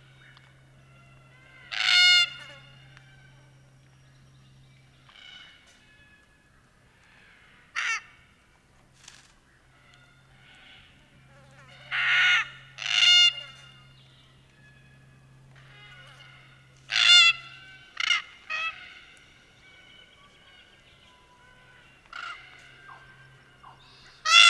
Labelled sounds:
Red-tailed Black Cockatoo (Calyptorhynchus banksii)
- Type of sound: call